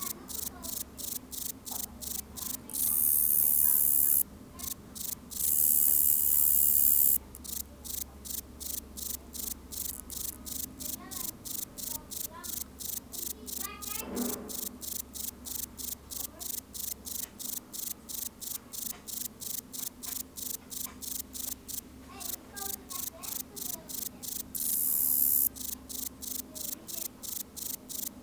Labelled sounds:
Grey Bush-Cricket (Platycleis albopunctata)
- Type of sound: calling song